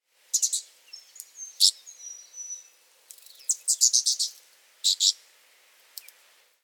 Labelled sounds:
Yellow Thornbill (Acanthiza nana)
- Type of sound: call
- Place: Cecil Hoskins Nature Reserve, Bowral, New South Wales, Australia
- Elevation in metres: 650
- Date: 2015-10-09 13:30